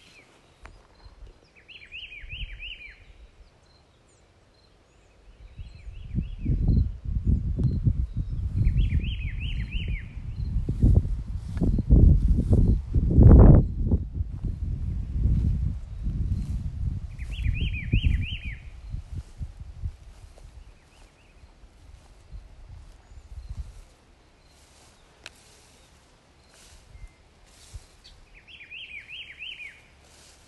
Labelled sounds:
Rufous-browed Peppershrike (Cyclarhis gujanensis)